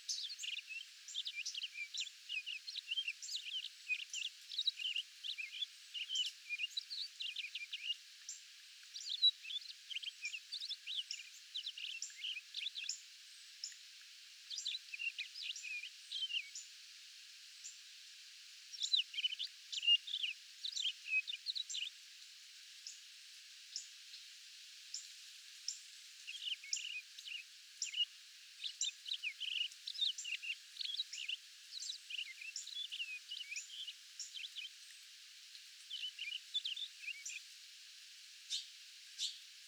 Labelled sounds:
Townsend's Solitaire (Myadestes townsendi)
- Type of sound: song